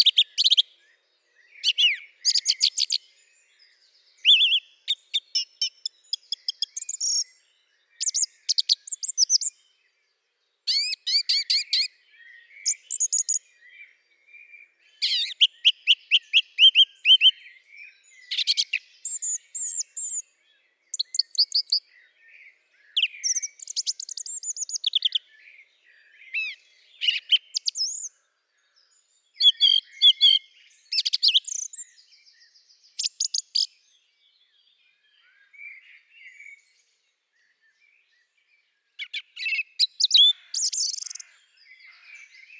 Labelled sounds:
Song Thrush (Turdus philomelos)
- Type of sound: song